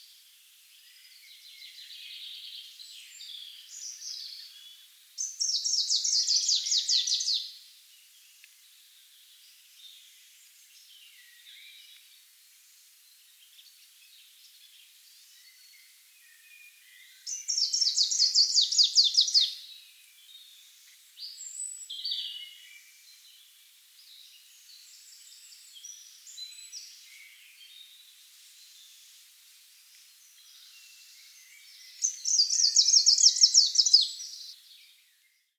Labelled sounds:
Greenish Warbler (Phylloscopus trochiloides)
- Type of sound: song